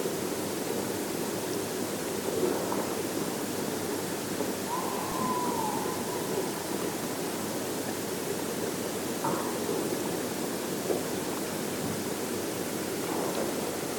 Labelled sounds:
Tawny Owl (Strix aluco)
- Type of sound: song